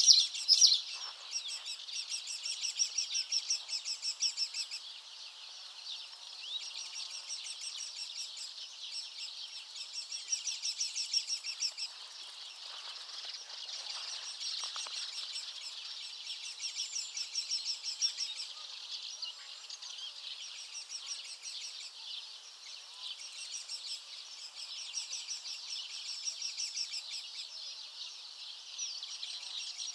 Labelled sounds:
Spanish Sparrow (Passer hispaniolensis)